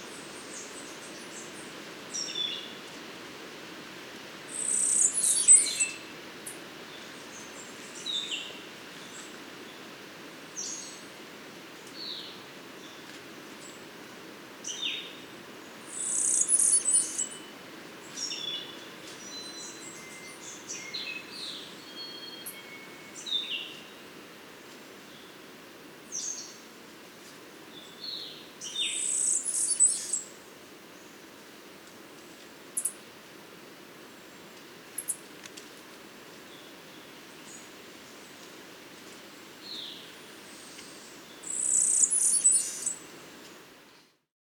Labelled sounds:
Slaty Finch (Haplospiza rustica)